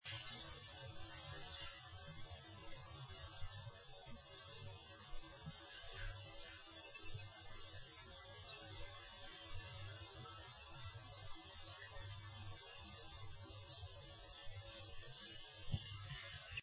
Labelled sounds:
Variegated Flycatcher (Empidonomus varius)
- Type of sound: call
- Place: Paclín, Catamarca (road to Dique Sumampa)., Argentina
- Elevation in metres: 600
- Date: 2006-02-23 09:30
- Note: Voices of two perched individuals (a pair?)